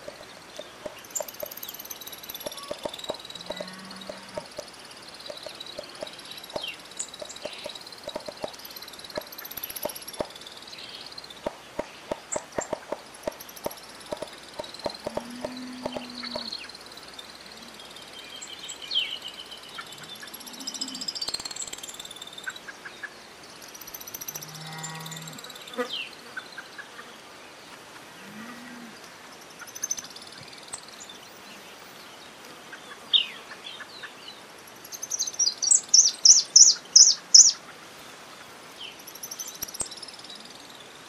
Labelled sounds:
Stripe-crowned Spinetail (Cranioleuca pyrrhophia)
- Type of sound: song